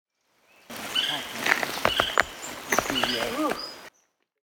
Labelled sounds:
Black-cheeked Woodpecker (Melanerpes pucherani)
- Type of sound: call
- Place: Arena Observatory Lodge, San Ramón, Alajuela Province, Costa Rica
- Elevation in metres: 750
- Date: 2021-11-21 10:15